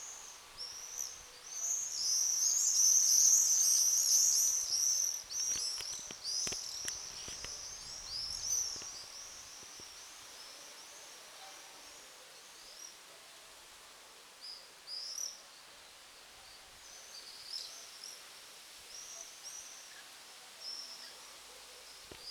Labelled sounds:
Common Swift (Apus apus)
- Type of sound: flight call